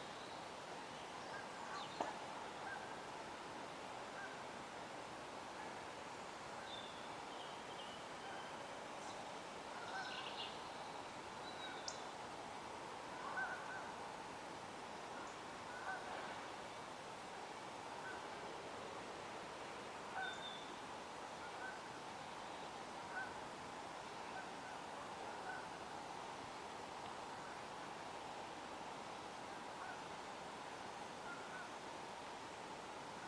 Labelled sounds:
Canada Goose (Branta canadensis)
- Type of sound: nocturnal flight call